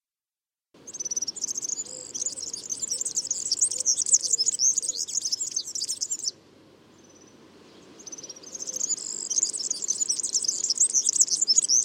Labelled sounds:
European Serin (Serinus serinus)
- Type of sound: song
- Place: Havraníky, Southern Moravia, Czech Republic
- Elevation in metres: 300
- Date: 2009-06-03 06:43